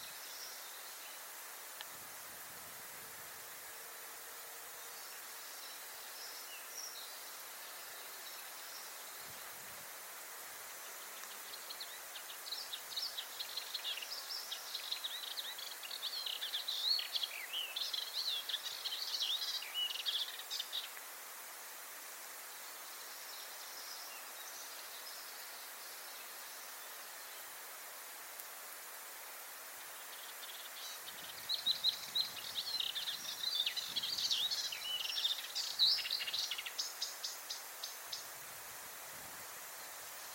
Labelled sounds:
Melodious Warbler (Hippolais polyglotta)
- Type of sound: song